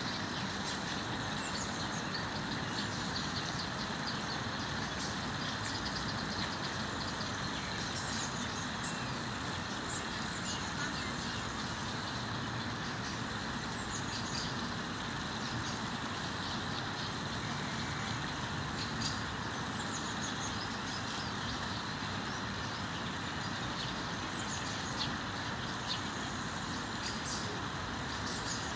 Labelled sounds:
Eurasian Reed Warbler (Acrocephalus scirpaceus)
- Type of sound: song